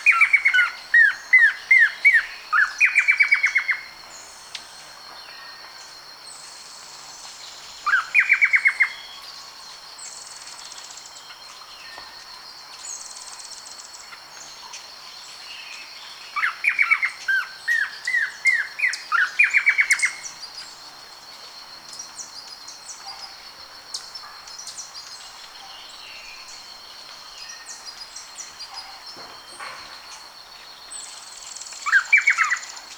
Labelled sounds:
Blackish Antbird (Cercomacroides nigrescens)
- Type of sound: duet